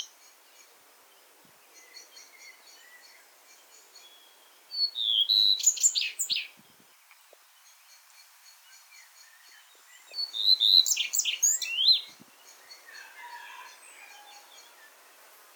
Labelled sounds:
Common Redstart (Phoenicurus phoenicurus)
- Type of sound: song